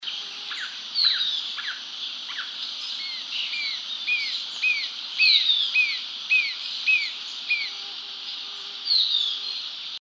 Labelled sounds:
Long-winged Antwren (Myrmotherula longipennis)
- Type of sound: call
- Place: Rio Chandless, Parque Estadual Chandless, Manoel Urbano, Acre, Brazil
- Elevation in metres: 190
- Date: 2008-02-25 13:33
- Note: DCB 611-16f